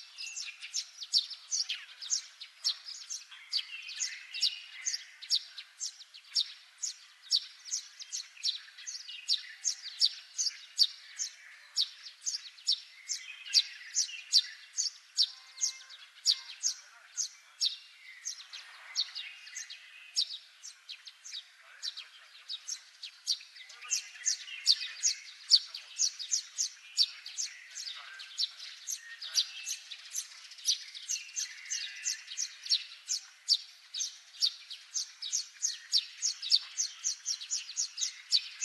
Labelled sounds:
Eurasian Tree Sparrow (Passer montanus)